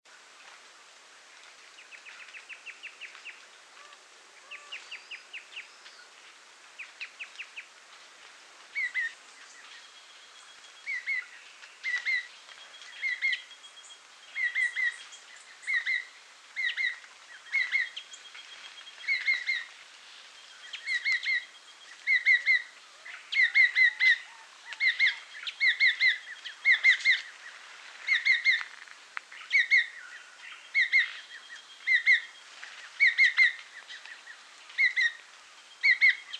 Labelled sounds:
Rufous-margined Antwren (Herpsilochmus rufimarginatus)
- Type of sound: call
- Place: Rio Vermelho, Barra do Una, São Sebastião, São Paulo, Brazil
- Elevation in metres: 10
- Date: 2004-08-16 8:31
- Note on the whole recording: DCB 477-21h